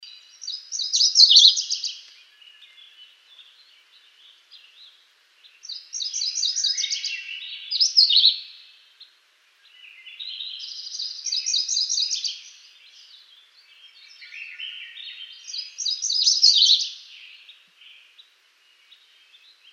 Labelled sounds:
Magnolia Warbler (Setophaga magnolia)
- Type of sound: song
- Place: Heather-Dina Provincial Park, near Mackenzie, British Columbia, Canada
- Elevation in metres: 700
- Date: 2014-06-21 04:38
- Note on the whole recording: Individual No 2 recorded at this location